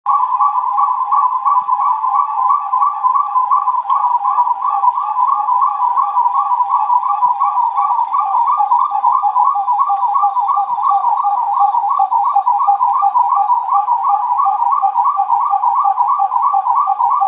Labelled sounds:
Spot-winged Wood Quail (Odontophorus capueira)
- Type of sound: song
- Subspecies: capueira
- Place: Trilha dos Tucanos, Tapirai, São Paulo, Brazil
- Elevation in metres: 750
- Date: 2018-09-08 18:15